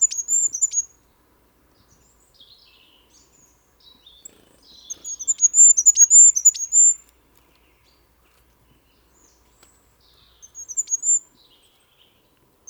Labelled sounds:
Goldcrest (Regulus regulus)
- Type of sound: song